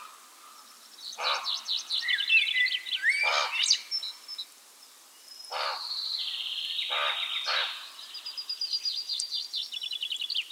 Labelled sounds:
Northern Raven (Corvus corax)
- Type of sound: call